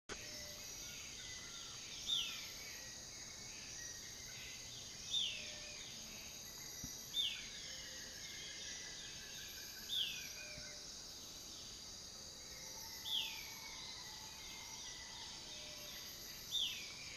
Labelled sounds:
Euler's Flycatcher (Lathrotriccus euleri)
- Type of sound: call
- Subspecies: lawrencei
- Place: crique Limonade amont, Saül, French Guiana
- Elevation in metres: 200
- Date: 2020-03-10 09:00